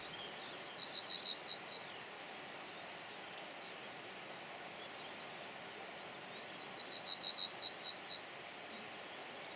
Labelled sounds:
Pine Bunting (Emberiza leucocephalos)
- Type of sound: song
- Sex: male
- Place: Jety-Oguz, Issyk Kul Province, Kyrgyzstan
- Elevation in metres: 1600
- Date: 2012-06-14 10:00